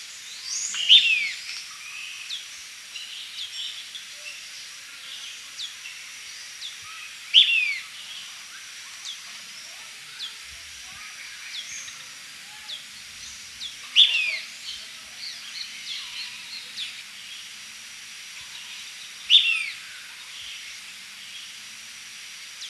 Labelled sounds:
Tropical Pewee (Contopus cinereus)